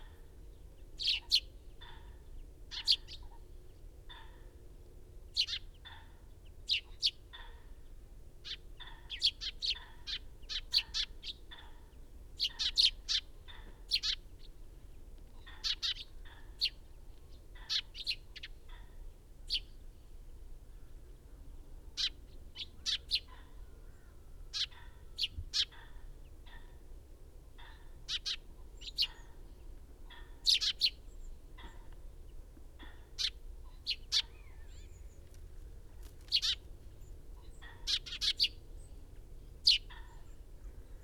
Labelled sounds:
Eurasian Tree Sparrow (Passer montanus)
- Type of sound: call